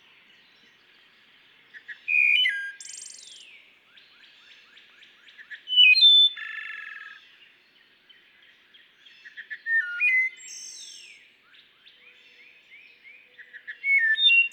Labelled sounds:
Wood Thrush (Hylocichla mustelina)
- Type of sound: dawn song